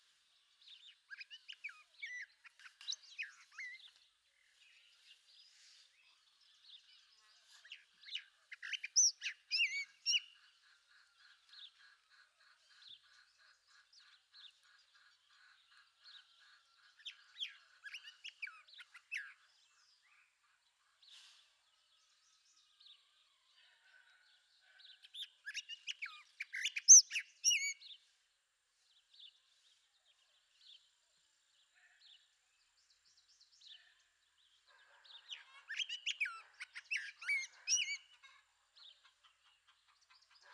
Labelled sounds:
Curve-billed Thrasher (Toxostoma curvirostre)
- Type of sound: song
- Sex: male
- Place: San Pablo Etla, San Pablo Etla, Oaxaca, Mexico
- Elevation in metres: 1700
- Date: 2021-03-05 10:30